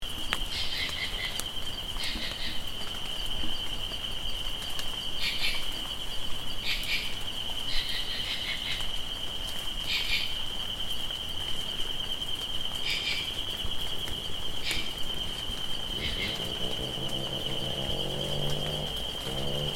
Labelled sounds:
Inca Jay (Cyanocorax yncas)
- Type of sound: song
- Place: Heliconia, Antioquia, Colombia
- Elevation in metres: 1900
- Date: 2017-06-28 08:00
- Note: Same group as XC437286. Same habitat conditions